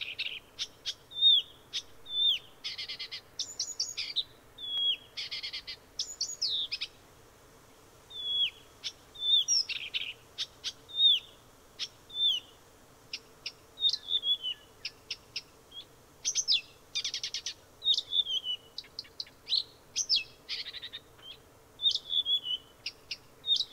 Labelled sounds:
Blyth's Reed Warbler (Acrocephalus dumetorum)